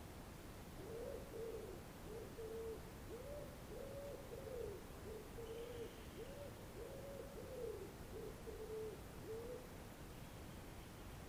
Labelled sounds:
Common Wood Pigeon (Columba palumbus)
- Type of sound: song